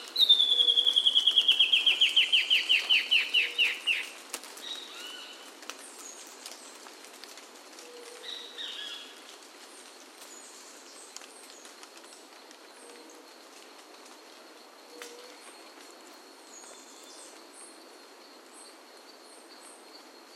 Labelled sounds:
White-bellied Antbird (Myrmeciza longipes)
- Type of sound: song